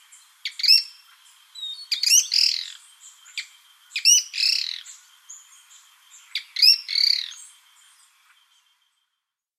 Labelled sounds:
Serra do Mar Tyrant-Manakin (Neopelma chrysolophum)
- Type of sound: call
- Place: Parque Estadual Intervales, SP, Brazil
- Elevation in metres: 800
- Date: 2016-09-14 07:00